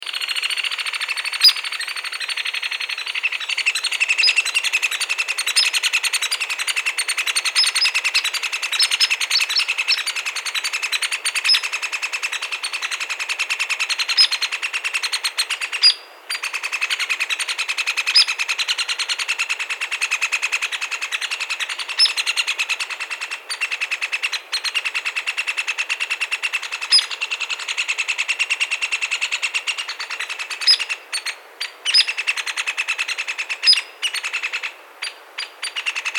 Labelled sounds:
Hairy Woodpecker (Leuconotopicus villosus)
- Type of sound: call
- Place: Jackson County, Colorado, United States
- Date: 2007-06-26 09:20
- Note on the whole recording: alarm calls from female near nest cavity; higher pitched calls are from juvenile in cavity